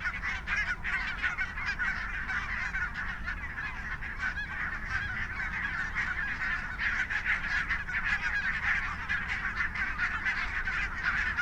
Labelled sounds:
Barnacle Goose (Branta leucopsis)